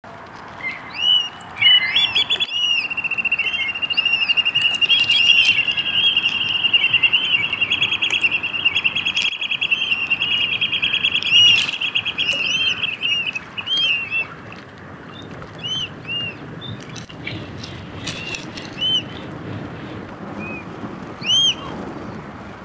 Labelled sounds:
American Oystercatcher (Haematopus palliatus)
- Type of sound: song
- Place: Florianopolis, Praia do campeche, Santa Catarina, Brazil
- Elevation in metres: 0
- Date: 2018-04-14 15:56